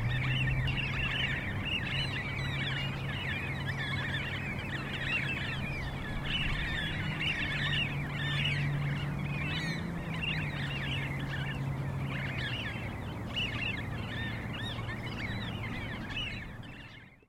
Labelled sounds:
Grey Hypocolius (Hypocolius ampelinus)
- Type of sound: call